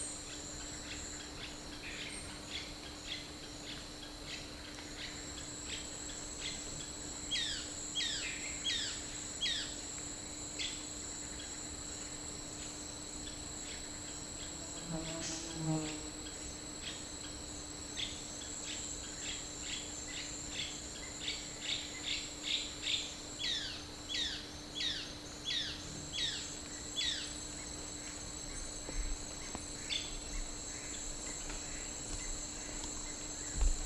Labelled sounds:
Ochre-bellied Flycatcher (Mionectes oleagineus)